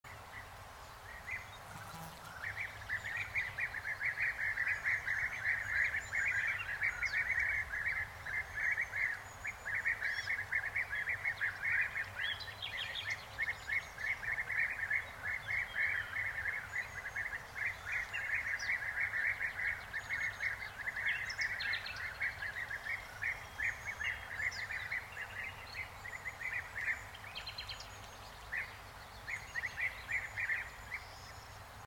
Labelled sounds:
European Bee-eater (Merops apiaster)
- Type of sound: flight call
- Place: río jándula, sierra de andújar, jaén, andalucía, Spain
- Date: 2017-05-16